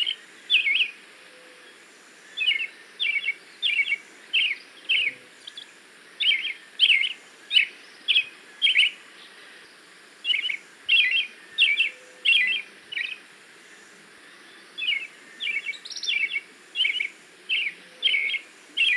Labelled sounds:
Black-billed Thrush (Turdus ignobilis)
- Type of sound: song